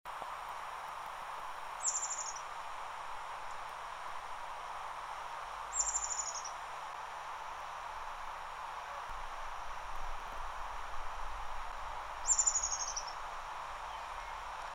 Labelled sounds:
Ornate Stipplethroat (Epinecrophylla ornata)
- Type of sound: song
- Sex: male
- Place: San Pedro, Manu Road, Cusco, Peru
- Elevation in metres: 1300
- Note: Recording taken off video. This is a bird with full red back